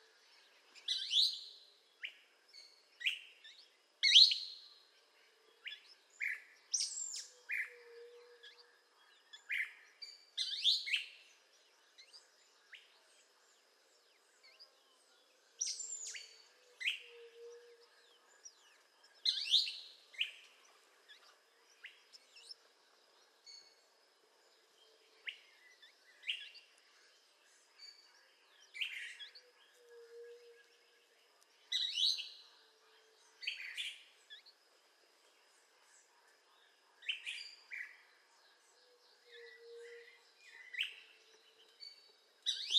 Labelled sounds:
Thick-billed Kingbird (Tyrannus crassirostris)
- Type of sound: call